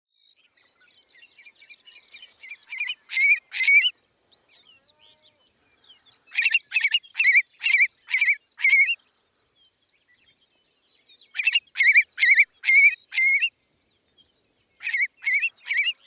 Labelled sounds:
Long-billed Curlew (Numenius americanus)
- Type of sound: call, flight call
- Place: BLM grasslands, north of Glasgow, Valley County, Montana, United States
- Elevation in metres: 850
- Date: 2015-06-05 07:30
- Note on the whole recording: it started calling when it saw me, flight at end, grasslands